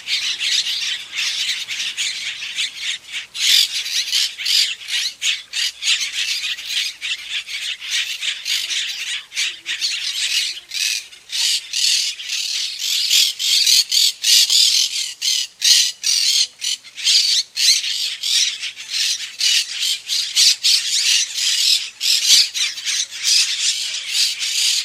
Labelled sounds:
Monk Parakeet (Myiopsitta monachus)
- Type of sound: call